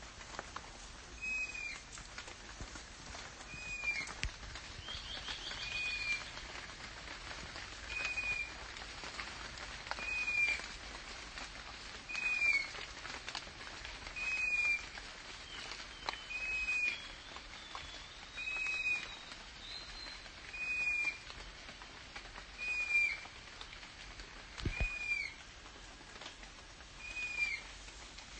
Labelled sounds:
Rufous-crowned Antpitta (Pittasoma rufopileatum)
- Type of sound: song